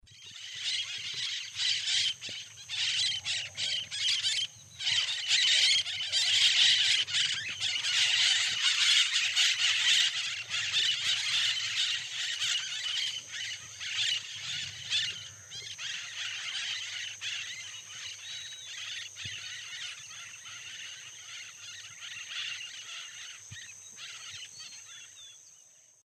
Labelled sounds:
Finsch's Parakeet (Psittacara finschi)
- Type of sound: flight call
- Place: El Rama, Nicaragua
- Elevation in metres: 0